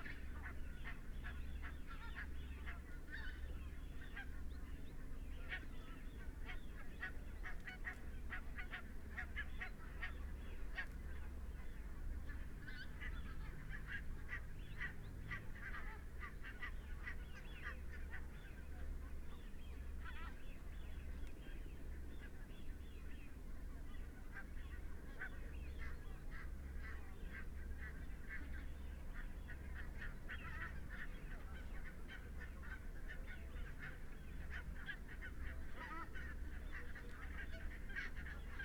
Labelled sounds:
Barnacle Goose (Branta leucopsis)